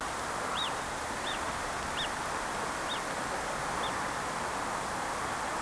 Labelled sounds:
Little Owl (Athene noctua)
- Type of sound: song
- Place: Cabanas de Tavira (near Cabanas), Tavira, Faro, Portugal
- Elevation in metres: 0
- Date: 2018-11-05 18:00